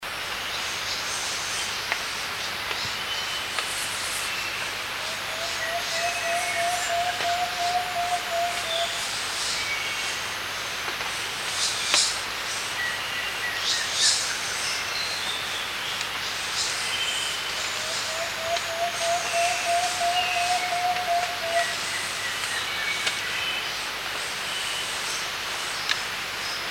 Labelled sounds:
Plain-backed Antpitta (Grallaria haplonota)
- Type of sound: song
- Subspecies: chaplinae
- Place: Morona-Santiago: w-slope Cord. de Cutucú, Ecuador
- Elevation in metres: 1270
- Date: 2002-08-17 06:01